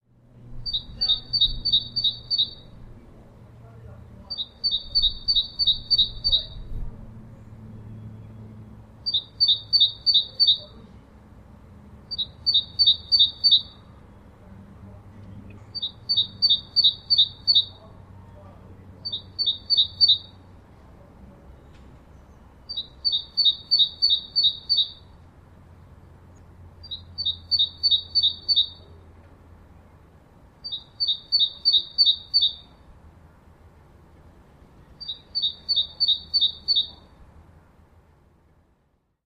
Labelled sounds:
Great Tit (Parus major)
- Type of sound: song
- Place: Rue Eigenhuis, Belgium
- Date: 2012-04-27 18:00